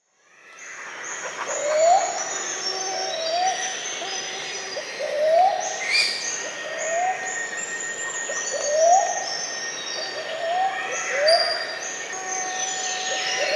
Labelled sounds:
Brown Cuckoo-Dove (Macropygia phasianella)
- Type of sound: song
- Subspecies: robinsoni
- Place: Tully Falls National Park, Queensland, Australia
- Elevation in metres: 850
- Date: 2017-01-23 06:00